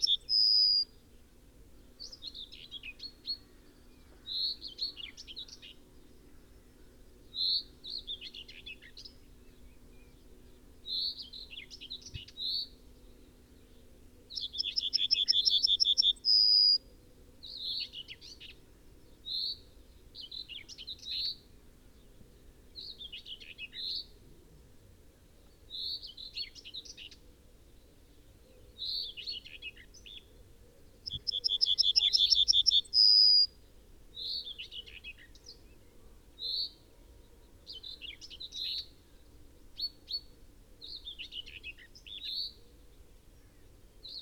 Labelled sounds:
Yellowhammer (Emberiza citrinella)
- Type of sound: song